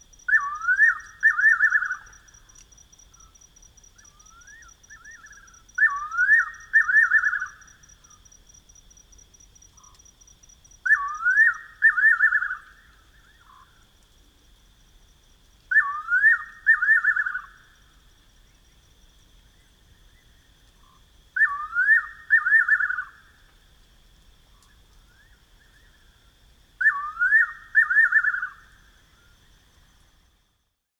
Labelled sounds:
Fiery-necked Nightjar (Caprimulgus pectoralis)
- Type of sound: song